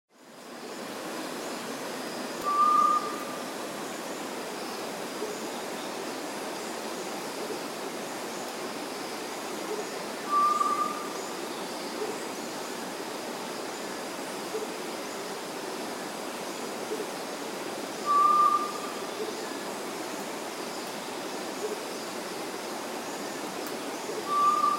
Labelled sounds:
Grey Tinamou (Tinamus tao)
- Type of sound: song
- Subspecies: kleei
- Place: Copalinga Lodge, Zamora, Zamora Chinchipe, Ecuador
- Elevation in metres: 950
- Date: 2014-04-26 06:00
- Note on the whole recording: Tinamus tao - Paper